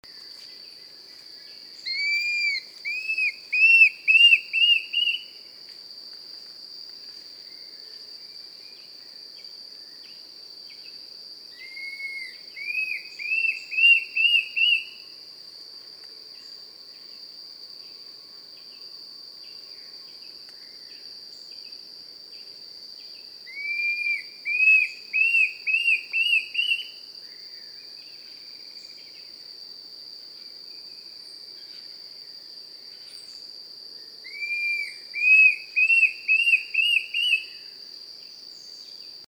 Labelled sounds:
Tufted Antshrike (Mackenziaena severa)
- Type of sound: song
- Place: Parque Nacional Iguazú, Misiones, Argentina
- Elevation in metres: 190
- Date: 2002-11-19 07:09
- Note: Humid forest - in thick bamboo